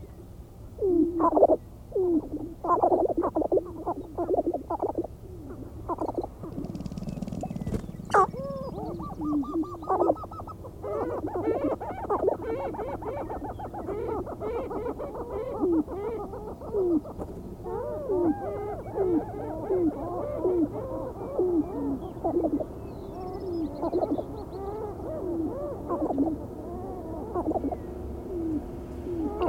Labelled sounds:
Sharp-tailed Grouse (Tympanuchus phasianellus)